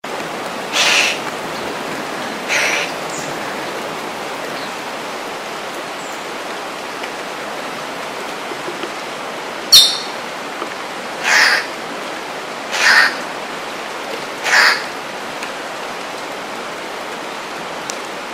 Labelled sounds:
Crow Honeyeater (Gymnomyza aubryana)
- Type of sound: call, song
- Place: Parc Provincial de La Riviere bleue, New Caledonia, France
- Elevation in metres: 550
- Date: 2015-07-31 10:00
- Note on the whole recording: Assembled from a few videos: Both rasping calls/song and a high pitched call from a bird (of a pair) in secondary forest. The guide used tape even though the bird was seen while foraging close by (I didn't really agree but I didn't told him it wasn't neccesary, my bad...)